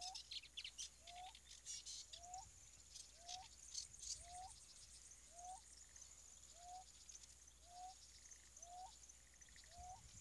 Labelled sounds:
Red-chested Flufftail (Sarothrura rufa)
- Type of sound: song